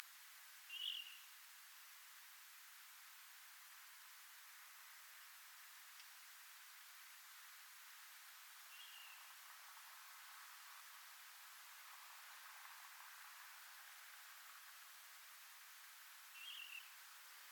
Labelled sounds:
Water Rail (Rallus aquaticus)
- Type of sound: flight call
- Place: Bremerhaven, Bremen, Germany
- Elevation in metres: 10
- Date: 2019-04-24 01:00
- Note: From the recording we hear the bird is flying around (first call is closeby, second further away, third one a bit closer again)